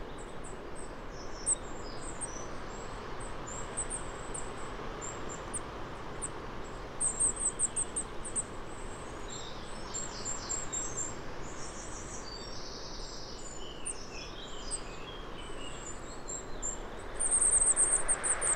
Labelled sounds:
Goldcrest (Regulus regulus)
- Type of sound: begging call